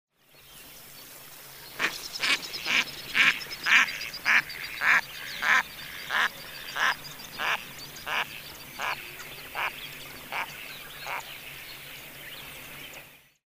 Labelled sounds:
Mottled Duck (Anas fulvigula)
- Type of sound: flight call
- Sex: female, male
- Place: River Lakes Conservation Area near Viera, Brevard Co, Florida, United States
- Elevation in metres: 0
- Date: 2019-02-06 08:04
- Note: three took flight together, loud calls are female with faint male calls heard also, they look pure as they all seem to be at this particular still-wild location